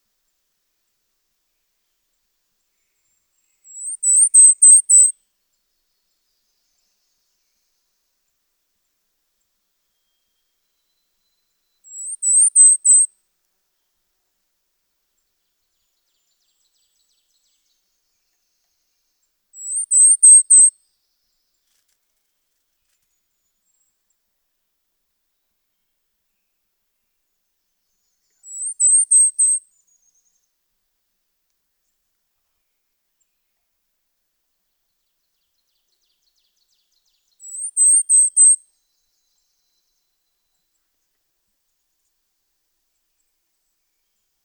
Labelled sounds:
Cape May Warbler (Setophaga tigrina)
- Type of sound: song